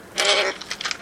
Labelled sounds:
Hooded Crow (Corvus cornix)
- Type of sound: subsong, Grunt
- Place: Berlin-Kreuzberg, Germany
- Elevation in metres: 40
- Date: 2022-10-21 08:07